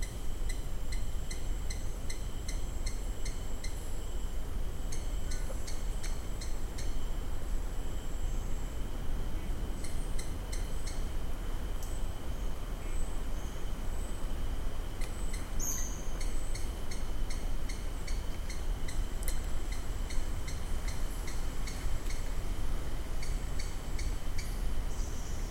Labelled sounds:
Helmeted Pygmy Tyrant (Lophotriccus galeatus)